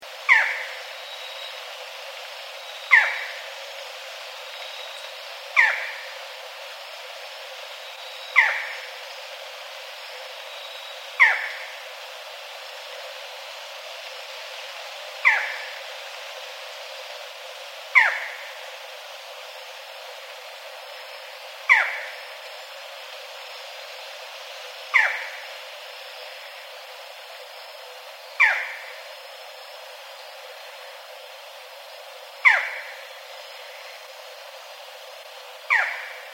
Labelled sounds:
Barred Forest Falcon (Micrastur ruficollis)
- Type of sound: Song
- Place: Serranía Pilón, Pilón Lajas Biosphere Reserve, Beni, Bolivia
- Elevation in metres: 350
- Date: 1997-06-10 6:48
- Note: At 975 m